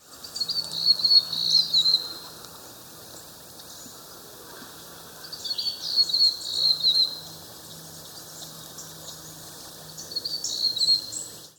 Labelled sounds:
Scarlet Robin (Petroica boodang)
- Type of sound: song
- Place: Newnes Plateau, New South Wales, Australia
- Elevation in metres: 1100
- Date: 2013-08-31 16:30
- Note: Edited to remove very loud White-throated Treecreeper calls which overpowered the Scarlet Robin song, and this left some digital artifacts